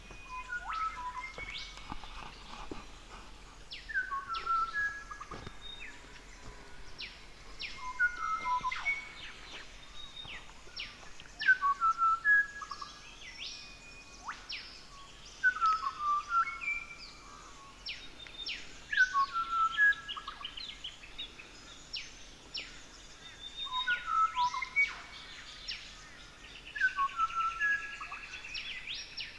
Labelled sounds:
Pied Butcherbird (Cracticus nigrogularis)
- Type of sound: song
- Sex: male
- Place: Lower Pappinbarra, Port Macquarie-Hastings Council, New South Wales, Australia
- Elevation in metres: 80
- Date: 2016-09-20 08:00